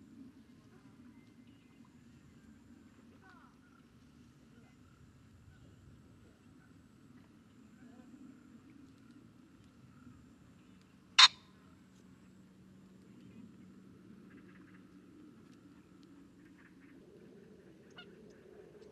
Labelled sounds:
Common Pheasant (Phasianus colchicus)
- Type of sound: call